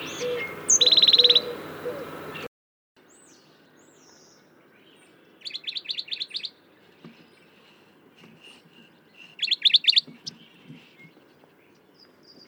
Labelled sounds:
Oak Titmouse (Baeolophus inornatus)
- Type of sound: song